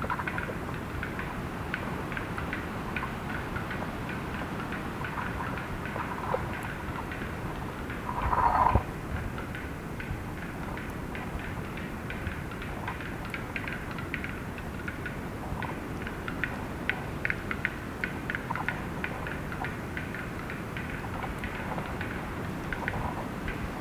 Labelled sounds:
Black-billed Capercaillie (Tetrao urogalloides)
- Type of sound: song